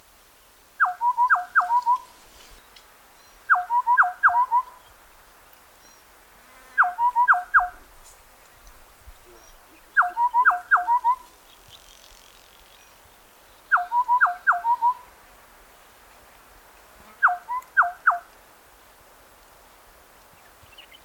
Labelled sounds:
Tropical Boubou (Laniarius major)
- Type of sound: song
- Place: Amani Mountain Reserve, Tanga, Tanzania
- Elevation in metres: 1100
- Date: 2019-04-06 09:00